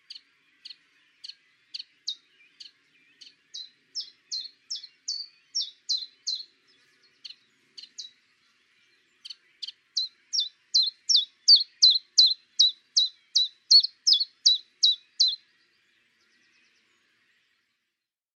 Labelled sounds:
Common Chiffchaff (Phylloscopus collybita)
- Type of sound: song